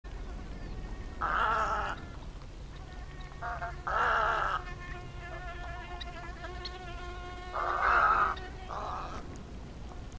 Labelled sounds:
Little Egret (Egretta garzetta)
- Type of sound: call
- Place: salinas de bonanza, sanlúcar de barrameda, cádiz, andalucía, Spain
- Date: 2016-06-18